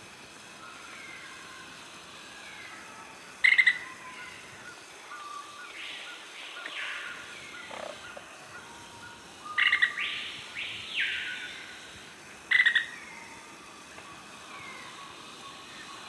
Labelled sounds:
Flammulated Bamboo Tyrant (Hemitriccus flammulatus)